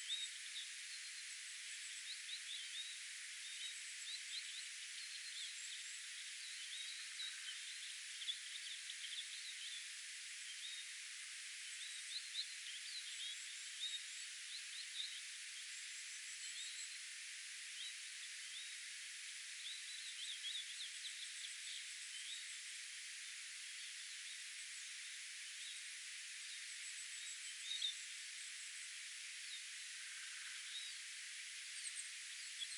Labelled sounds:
Goldcrest (Regulus regulus)